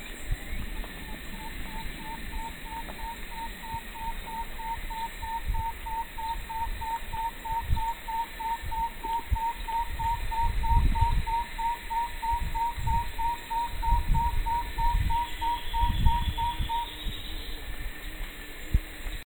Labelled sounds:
Spotted Bamboowren (Psilorhamphus guttatus)
- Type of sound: song